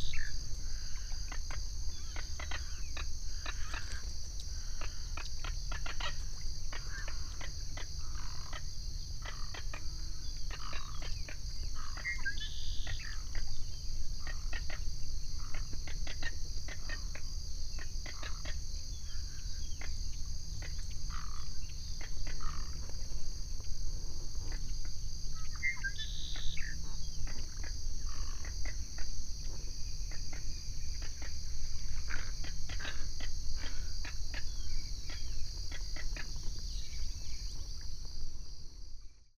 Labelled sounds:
King Rail (Rallus elegans)
- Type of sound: call